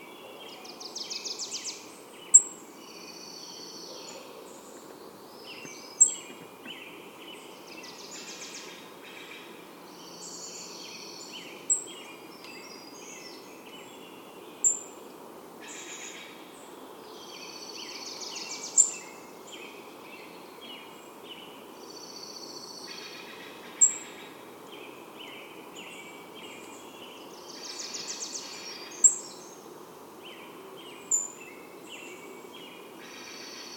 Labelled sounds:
Pacific-slope Flycatcher (Empidonax difficilis)
- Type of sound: call
- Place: Olympia, Thurston County, Washington, United States
- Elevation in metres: 20
- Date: 2019-05-01 07:29